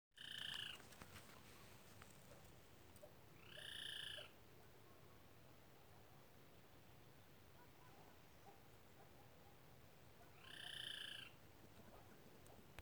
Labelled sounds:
Pale-bellied Tapaculo (Scytalopus griseicollis)
- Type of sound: song
- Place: Chía, Cundinamarca, Colombia
- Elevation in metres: 3000
- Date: 2018-02-18 16:30
- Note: Reserva Arte y Conservación